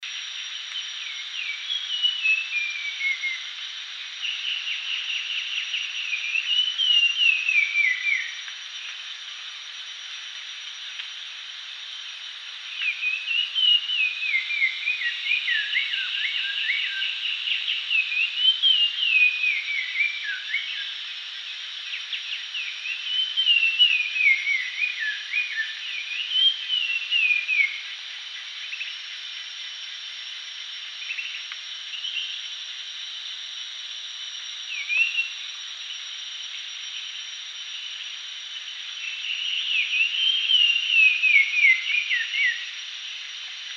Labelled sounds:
Rufous-crowned Babbler (Malacopteron magnum)
- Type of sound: song
- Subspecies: saba
- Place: Danum Valley Field Centre, Danum Valley, Sabah, Borneo, Malaysia
- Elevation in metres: 160
- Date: 2019-03-17 14:07